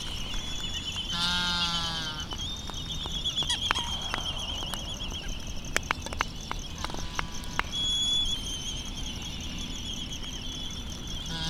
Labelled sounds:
Laysan Albatross (Phoebastria immutabilis)